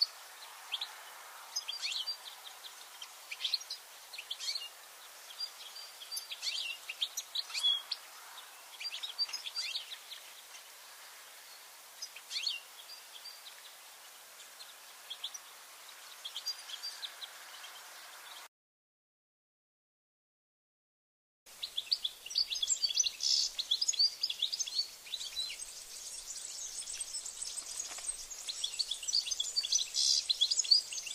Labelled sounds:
European Goldfinch (Carduelis carduelis)